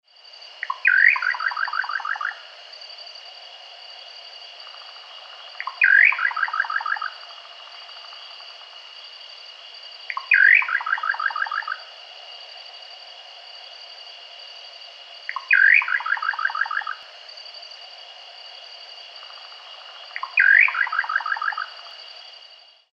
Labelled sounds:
Little Nightjar (Setopagis parvula)
- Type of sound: song
- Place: Acambuco, Tartagal, Salta, Argentina
- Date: 2005-08-10